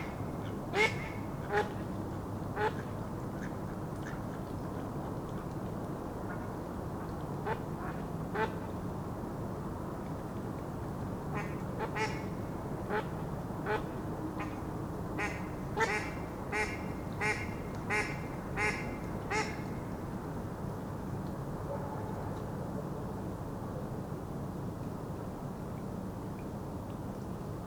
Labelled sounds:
Mallard (Anas platyrhynchos)
- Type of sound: autumn call